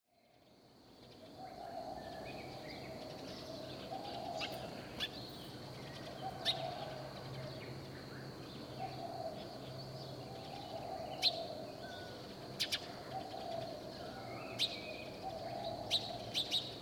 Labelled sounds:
Eurasian Tree Sparrow (Passer montanus)
- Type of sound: call, duet
- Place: Tianlin Community, Shanghai, China
- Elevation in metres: 10
- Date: 2022-10-05 05:59
- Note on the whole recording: most likely two birds flew near the birdsong monitor and started dueting